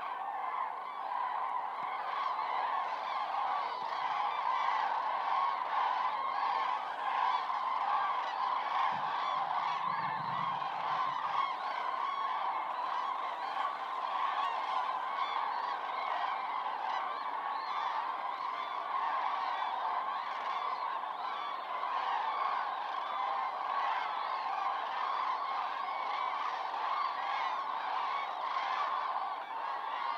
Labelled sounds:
Common Crane (Grus grus)